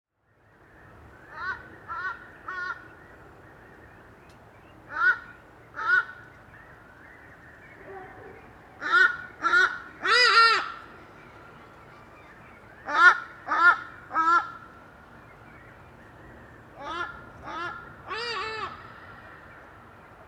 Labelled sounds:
Hadada Ibis (Bostrychia hagedash)
- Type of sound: flight call
- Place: Mogalakwena (near Melk River), Waterberg District Municipality, Limpopo, South Africa
- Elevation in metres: 1200
- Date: 2023-09-11 06:30